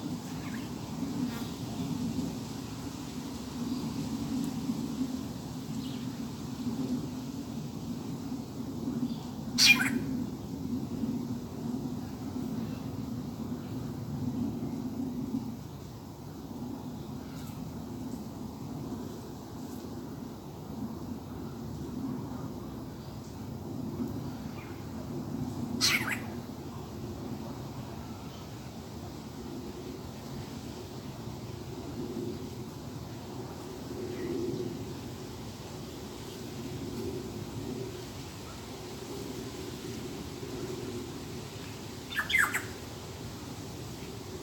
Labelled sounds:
Green Oriole (Oriolus flavocinctus)
- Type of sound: call